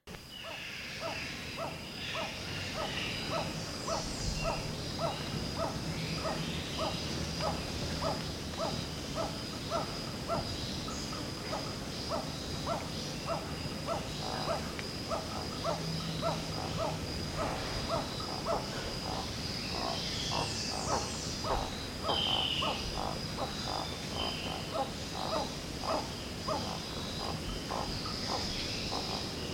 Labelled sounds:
Crimson-rumped Toucanet (Aulacorhynchus haematopygus)
- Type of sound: song
- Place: Reserva privada Yotoco, Yotoco, Valle del Cauca, Colombia
- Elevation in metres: 1400
- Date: 2003-02-09